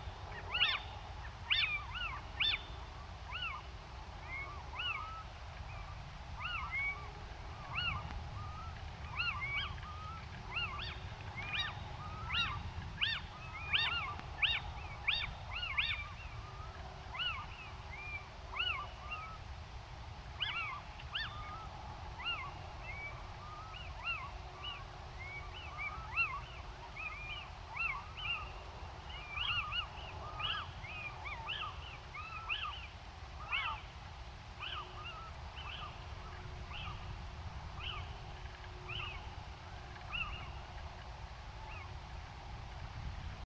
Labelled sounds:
Little Owl (Athene noctua)
- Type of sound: call